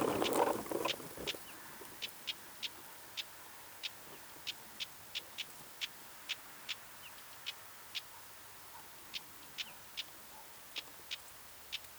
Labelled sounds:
Booted Warbler (Iduna caligata)